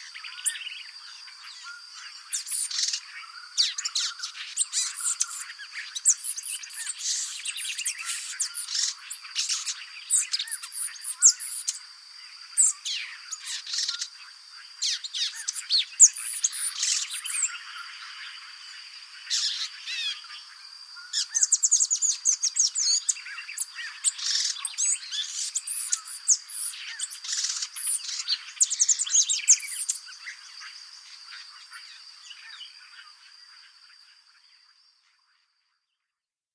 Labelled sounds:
Violaceous Euphonia (Euphonia violacea)
- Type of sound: song